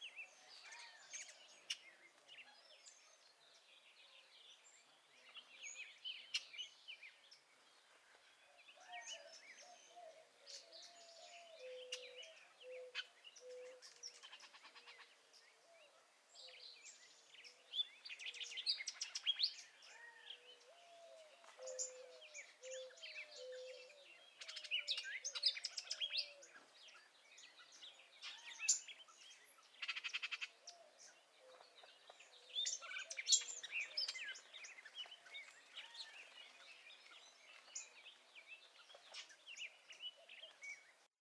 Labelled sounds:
Hooded Oriole (Icterus cucullatus)
- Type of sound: song